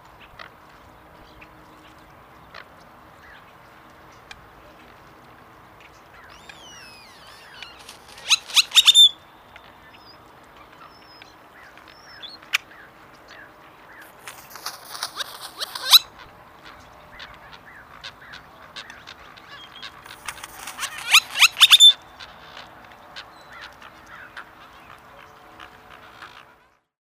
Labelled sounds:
Great-tailed Grackle (Quiscalus mexicanus)
- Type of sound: song